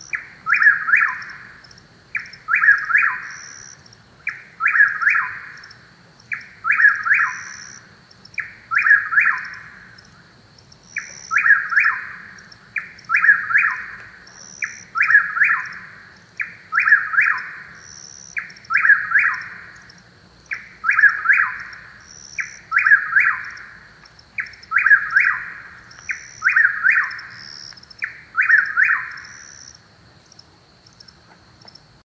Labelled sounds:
Chuck-will's-widow (Antrostomus carolinensis)
- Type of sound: song